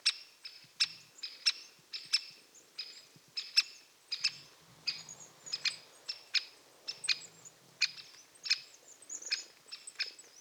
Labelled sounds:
Great Spotted Woodpecker (Dendrocopos major)
- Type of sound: call, two birds answering each other
- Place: Bois-d'Amont, Jura, Bourgogne-Franche-Comté, France
- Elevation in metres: 1200
- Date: 2021-01-01 08:00